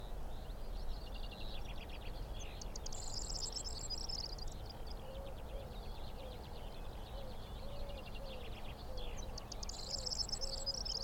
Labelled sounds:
Corn Bunting (Emberiza calandra)
- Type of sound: song
- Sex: male
- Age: adult
- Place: Donkey Street, near West Hythe, Kent, England, United Kingdom
- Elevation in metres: 0
- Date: 2022-05-06 07:30